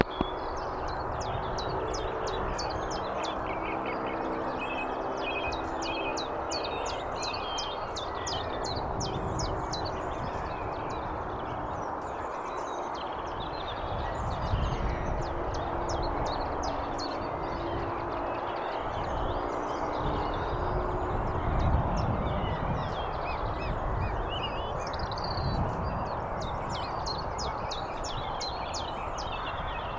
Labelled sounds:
Common Chiffchaff (Phylloscopus collybita)
- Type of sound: song
- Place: Burgess Field, Oxfordshire, England, United Kingdom
- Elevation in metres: 60
- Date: 2021-02-23 7:07